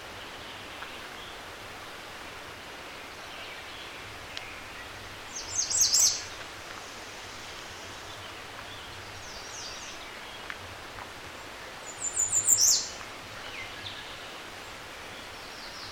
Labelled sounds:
American Redstart (Setophaga ruticilla)
- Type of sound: song